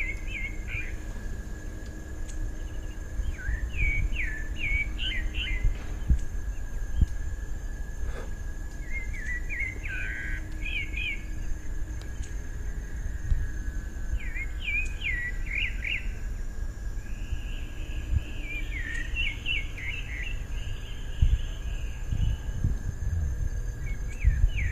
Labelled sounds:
Pale-breasted Thrush (Turdus leucomelas)
- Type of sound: song